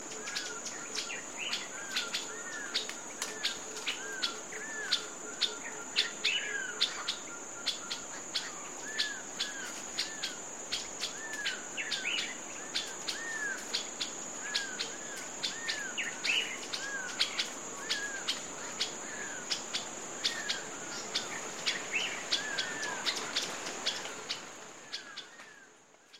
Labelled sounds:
Western Square-tailed Drongo (Dicrurus occidentalis)
- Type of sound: call
- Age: adult
- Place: Forêt classée du Mont Tonkoui, Man, Montagnes District, Ivory Coast
- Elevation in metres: 1100
- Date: 2020-01-12 08:30
- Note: Several birds within (leading?) a big mixed species flock including Malimbes, Many-colored Bushshrikes, Greenbuls